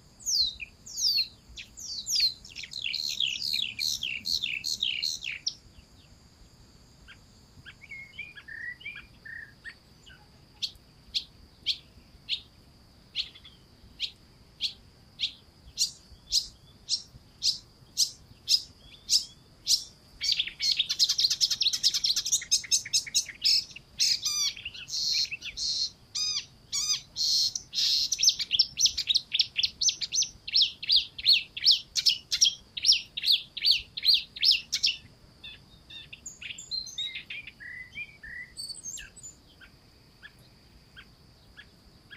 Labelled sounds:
Marsh Warbler (Acrocephalus palustris)
- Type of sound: song